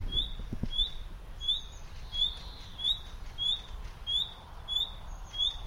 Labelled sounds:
Common Nightingale (Luscinia megarhynchos)
- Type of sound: call
- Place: Haßberge (near Haßfurt), Unterfranken, Bayern, Germany
- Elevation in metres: 220
- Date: 2016-06-02 09:30